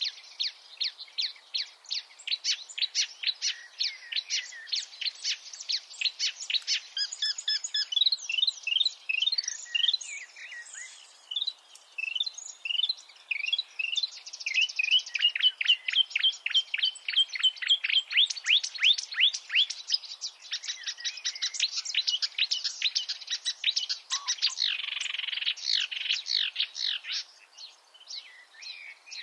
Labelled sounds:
Marsh Warbler (Acrocephalus palustris)
- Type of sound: song